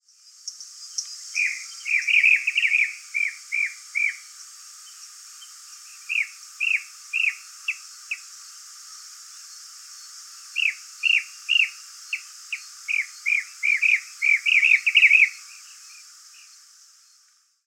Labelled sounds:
Blue-cheeked Bee-eater (Merops persicus)
- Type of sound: song
- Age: adult
- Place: uMhlathuze Local Municipality (near Richards Bay), (South) Uthungulu DC, KwaZulu-Natal, South Africa
- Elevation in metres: 40
- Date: 2021-02-06 05:30
- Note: Birds flying overhead along the coast